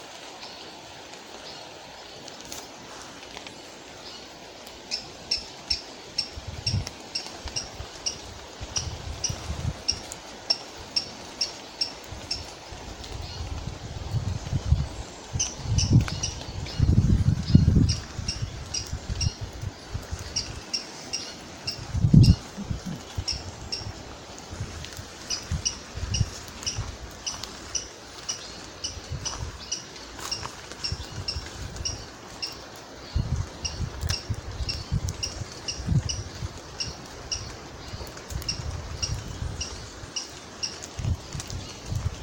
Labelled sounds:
Scale-crested Pygmy Tyrant (Lophotriccus pileatus)
- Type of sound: song